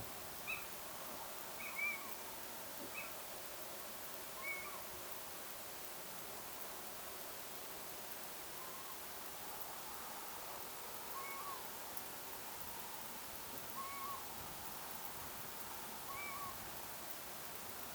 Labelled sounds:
Little Owl (Athene noctua)